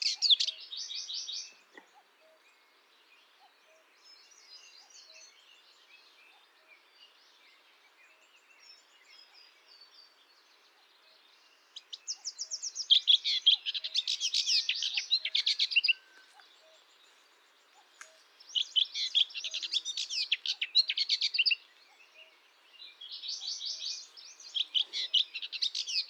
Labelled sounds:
Blunt-winged Warbler (Acrocephalus concinens)
- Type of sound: song